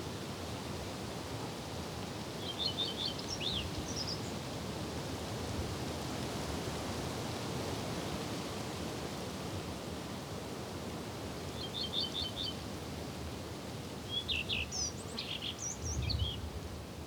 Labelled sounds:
Common Redstart (Phoenicurus phoenicurus)
- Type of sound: song